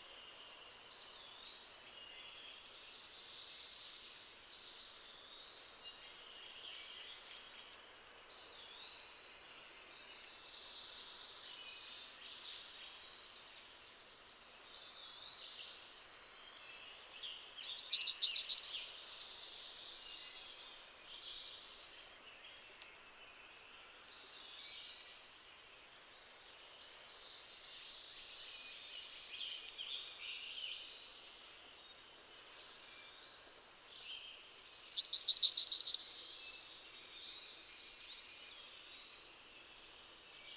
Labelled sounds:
Black-throated Blue Warbler (Setophaga caerulescens)
- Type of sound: song